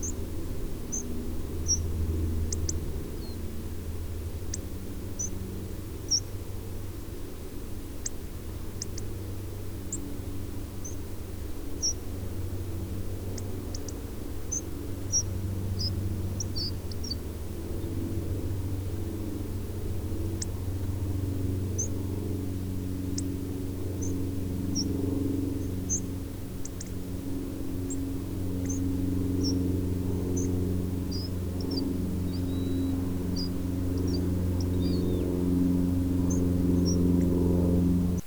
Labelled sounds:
Hawfinch (Coccothraustes coccothraustes)
- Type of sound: song